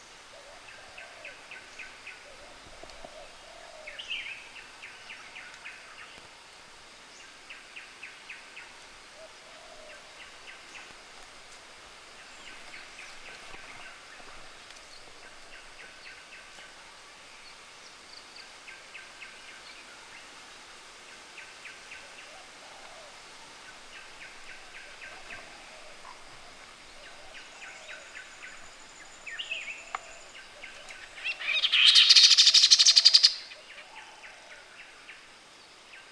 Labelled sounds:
Chestnut-capped Babbler (Timalia pileata)
- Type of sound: call